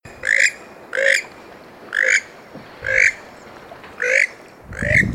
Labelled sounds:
Western Swamphen (Porphyrio porphyrio)
- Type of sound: call
- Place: Montsià (near Riumar), Tarragona, Catalunya, Spain
- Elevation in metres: 0
- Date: 2023-03-29 19:00